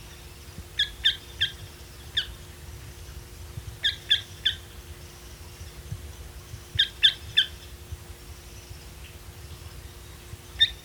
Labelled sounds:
Zimmer's Tapaculo (Scytalopus zimmeri)
- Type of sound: call